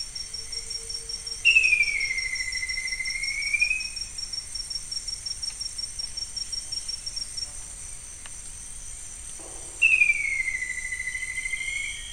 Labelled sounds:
Rufous-capped Antthrush (Formicarius colma)